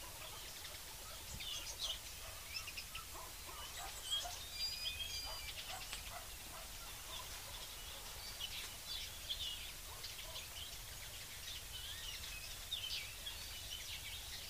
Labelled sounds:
Common Linnet (Linaria cannabina)